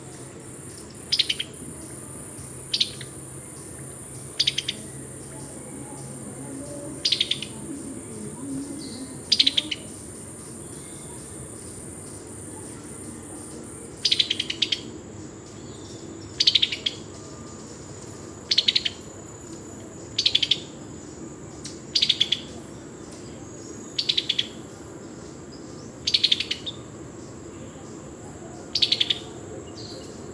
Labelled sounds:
Summer Tanager (Piranga rubra)
- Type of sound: dawn song, song
- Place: Waqanki Lodge, Peru
- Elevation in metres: 1000
- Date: 2022-11-12 18:00